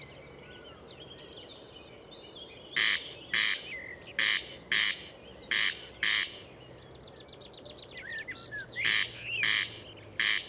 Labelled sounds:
Corn Crake (Crex crex)
- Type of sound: song